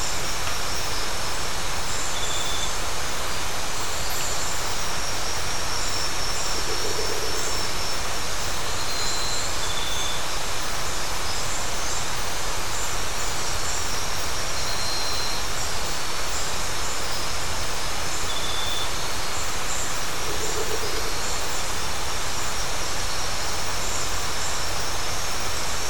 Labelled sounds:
Band-bellied Owl (Pulsatrix melanota)
- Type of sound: song